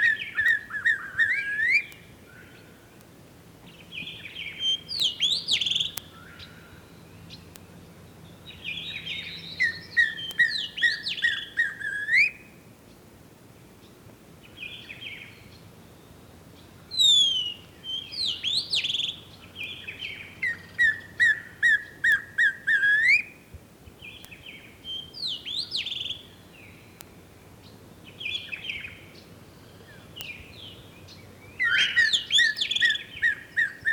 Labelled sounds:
Speckle-breasted Wren (Pheugopedius sclateri)
- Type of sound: song